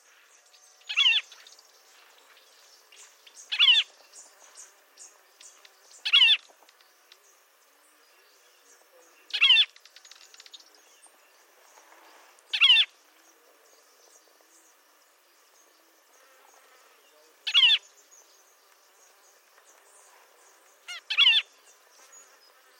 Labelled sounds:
Chestnut-breasted Chlorophonia (Chlorophonia pyrrhophrys)
- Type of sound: call
- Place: Cesar, Manaure, Serranía del Perijá, arriba de El Cinco, Colombia
- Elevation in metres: 2750
- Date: 2016-12-14 10:30